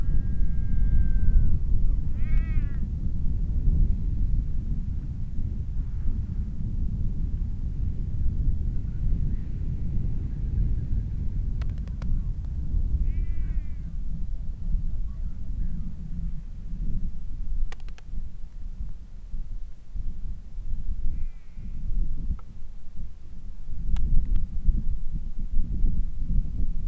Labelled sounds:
Short-eared Owl (Asio flammeus)
- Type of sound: flight call
- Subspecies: sanfordi
- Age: adult
- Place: Hummock Island, United Kingdom
- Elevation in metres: 10
- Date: 2021-11-06 22:00